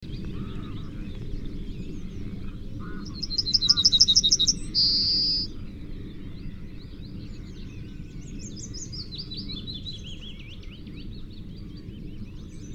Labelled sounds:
Yellowhammer (Emberiza citrinella)
- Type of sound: flight call, song
- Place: Haaksbergen, Haaksbergen, Overijssel, Netherlands
- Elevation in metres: 40
- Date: 2017-06-05 07:58